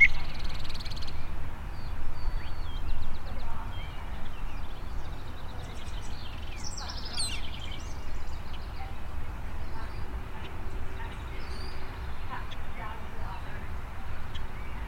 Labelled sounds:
Western Meadowlark (Sturnella neglecta)
- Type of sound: song